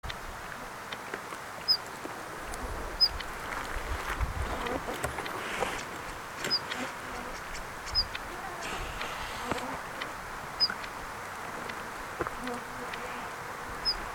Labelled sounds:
Bluethroat (Luscinia svecica)
- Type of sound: alarm call
- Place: Momskiy Natsional'nyy Ulus, Sakha Republic, Russian Federation
- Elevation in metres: 1200
- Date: 2021-07-04 16:30